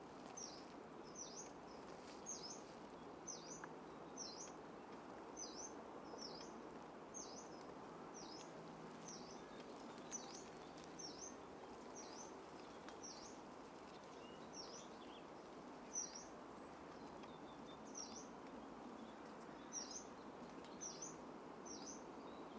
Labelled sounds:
Yellow-browed Warbler (Phylloscopus inornatus)
- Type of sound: call
- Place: Rodley NR, Leeds., United Kingdom
- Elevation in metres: 40
- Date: 2021-10-17 08:30
- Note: Heard briefly yesterday but undetermined, today was better and the bird also gave brief views. First for the reserve